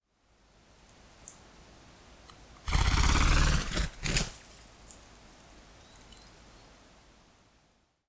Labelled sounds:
Hazel Grouse (Tetrastes bonasia)
- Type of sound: wing flutter
- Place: Stor-Bränntjärnmyran, Vindeln Municipality, Västerbottens län, Sweden
- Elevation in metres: 220
- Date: 2021-09-29 06:30